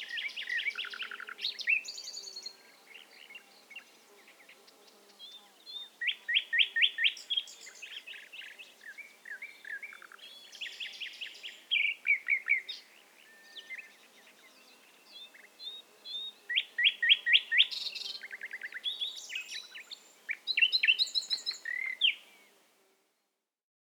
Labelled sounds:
Common Nightingale (Luscinia megarhynchos)
- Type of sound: song